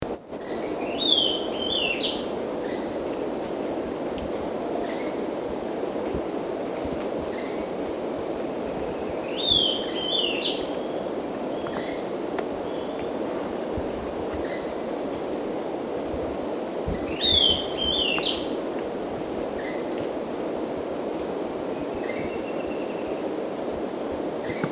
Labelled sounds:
Ringed Antpipit (Corythopis torquatus)
- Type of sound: song
- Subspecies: anthoides
- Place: Novo Progresso, State of Pará, Brazil
- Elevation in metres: 260
- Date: 2019-06-18 07:00